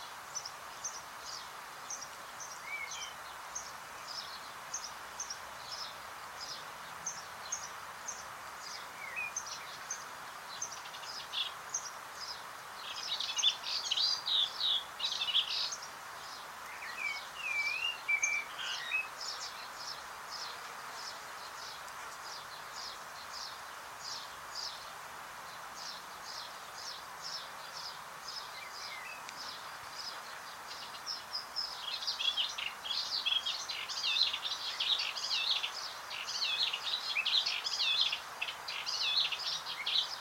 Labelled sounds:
Melodious Warbler (Hippolais polyglotta)
- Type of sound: song